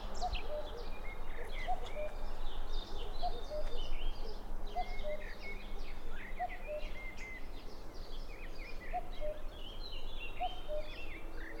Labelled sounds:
Common Cuckoo (Cuculus canorus)
- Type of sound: song
- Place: Latina, Province of Latina, Lazio, Italy
- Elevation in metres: 0
- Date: 2022-04-18 08:00